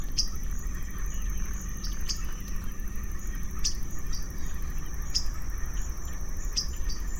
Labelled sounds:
Northern Waterthrush (Parkesia noveboracensis)
- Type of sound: call
- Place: Minatitlan, refineria de SAnta Alejandrina, Veracruz, Mexico
- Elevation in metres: 40
- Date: 2013-10-02 09:00